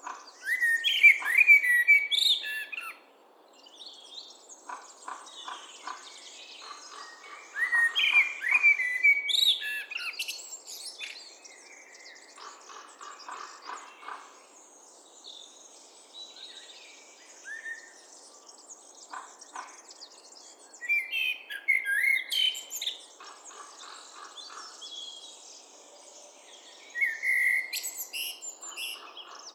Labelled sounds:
Common Blackbird (Turdus merula)
- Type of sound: song